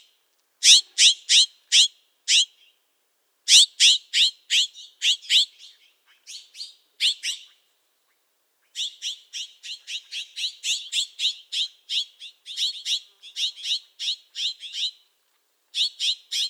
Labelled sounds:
Mexican Jay (Aphelocoma wollweberi)
- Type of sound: call